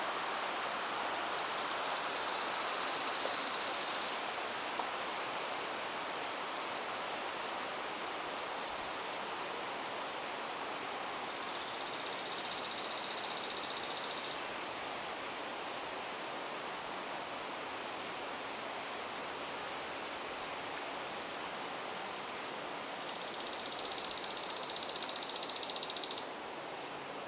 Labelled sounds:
Chipping Sparrow (Spizella passerina)
- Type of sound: song
- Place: Ross Rd (near Orchard Beach), York County, Maine, United States
- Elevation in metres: 10
- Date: 2017-06-07 13:55
- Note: Natural vocalization with lots of car traffic in a deciduous wood lot